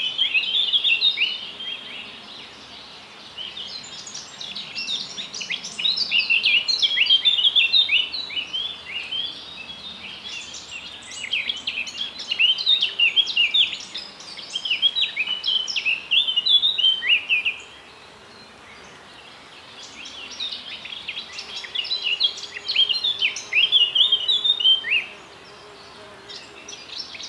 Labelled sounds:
Eurasian Blackcap (Sylvia atricapilla)
- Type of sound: song